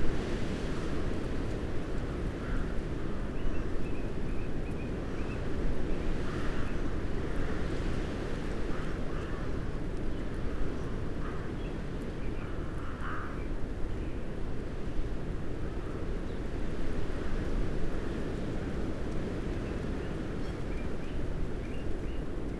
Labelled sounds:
Eurasian Magpie (Pica pica)
- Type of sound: call